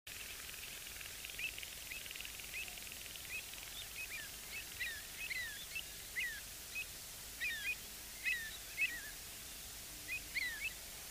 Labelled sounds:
Pied Avocet (Recurvirostra avosetta)
- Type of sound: call
- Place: salinas de bonanza, sanlúcar de barrameda, cádiz, andalucía, Spain
- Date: 2016-08-07